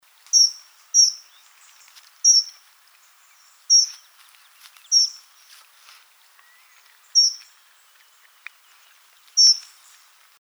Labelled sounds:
Dunnock (Prunella modularis)
- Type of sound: call
- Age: adult
- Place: Ervedal, Avis, Portalegre, Portugal
- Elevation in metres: 200
- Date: 2021-11-09 09:00
- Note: At least two birds heard calling, one seen, another calling in the distance. Recording of one of the birds. Recorder: Olympus LS-12 Microphone: Sennheiser MKE 600 shotgun